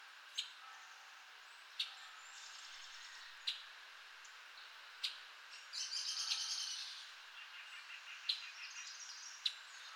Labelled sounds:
Red Tanager (Piranga flava)
- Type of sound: call
- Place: Magdalena Contreras (near Ciudad de México), Ciudad de México, Mexico
- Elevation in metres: 2600
- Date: 2023-02-09 08:03